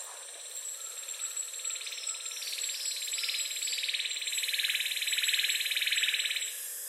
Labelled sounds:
Blue Jewel-babbler (Ptilorrhoa caerulescens)
- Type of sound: song
- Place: Nimbokrang, Papua, Indonesia
- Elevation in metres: 70
- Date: 2017-09-22 14:00